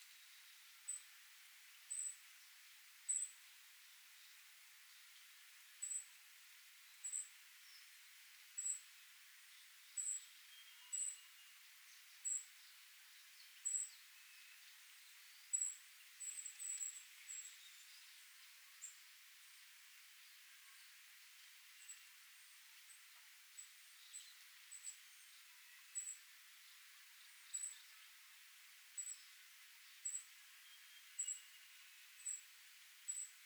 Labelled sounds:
Ferruginous Flycatcher (Muscicapa ferruginea)
- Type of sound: call